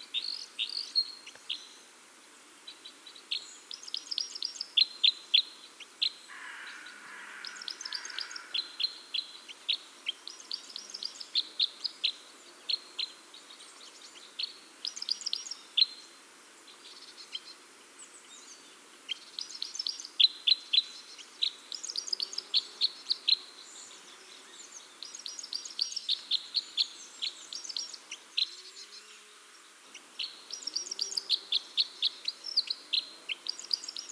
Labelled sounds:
Red Crossbill (Loxia curvirostra)